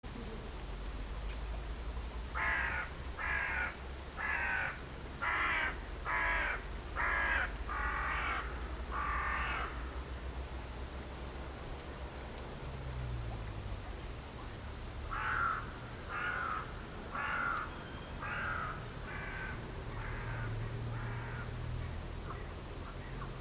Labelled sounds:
Hooded Crow (Corvus cornix)
- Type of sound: call
- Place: Alushta, Russian Federation
- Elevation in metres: 160
- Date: 2016-08-05 18:30